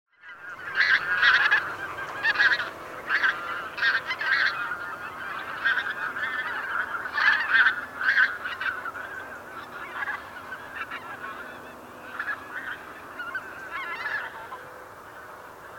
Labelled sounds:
Tundra Bean Goose (Anser serrirostris)
- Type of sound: call
- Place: Ossenisse, Hulst, Zeeland, Netherlands
- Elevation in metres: 0
- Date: 2020-11-28 10:00